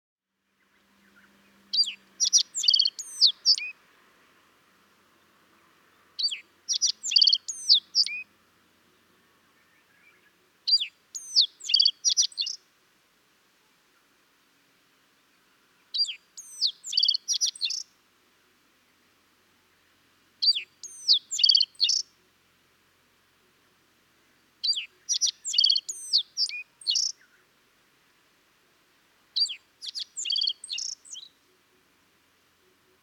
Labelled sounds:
Black-faced Bunting (Emberiza spodocephala)
- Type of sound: song
- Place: Rausu area, Hokkaido, Japan
- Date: 2015-06-03 16:00